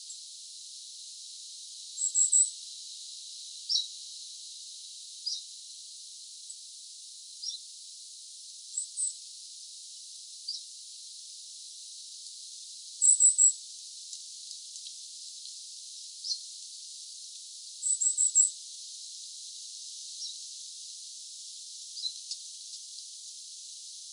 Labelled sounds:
Goldcrest (Regulus regulus)
- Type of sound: call